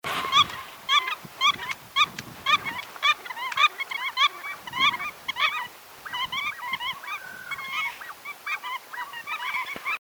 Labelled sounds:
Hooded Grebe (Podiceps gallardoi)
- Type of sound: call
- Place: R19-Strobel Plateau, Santa Cruz, Argentina
- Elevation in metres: 1000
- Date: 2019-02-01 19:00
- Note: A third separate pair (different from XC470497 and XC470297) in the same general area issuing different copulation vocalizations from atop a nest platform under construction, about 40ft away